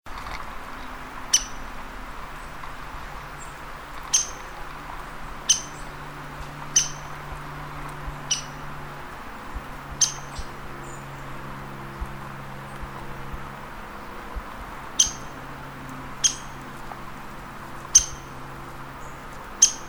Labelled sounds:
Downy Woodpecker (Dryobates pubescens)